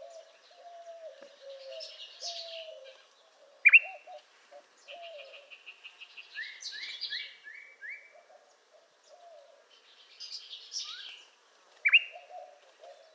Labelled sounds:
Yellow-breasted Chat (Icteria virens)
- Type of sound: song